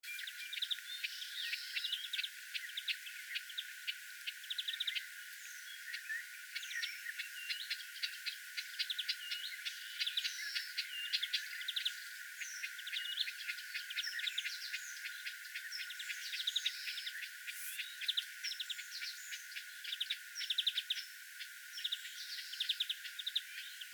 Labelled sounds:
Garden Warbler (Sylvia borin)
- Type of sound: alarm call
- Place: Cheboksary, gorod Cheboksary, Chuvashia, Russian Federation
- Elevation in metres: 160
- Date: 2016-06-26 11:00